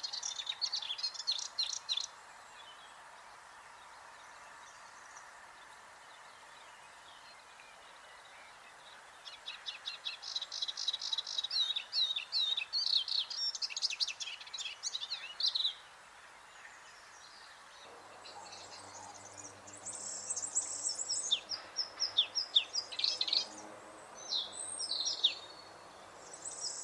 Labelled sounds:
Melodious Warbler (Hippolais polyglotta)